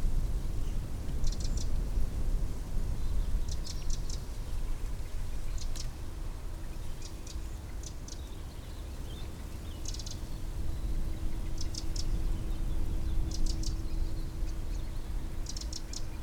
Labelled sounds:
Eurasian Wren (Troglodytes troglodytes)
- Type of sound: call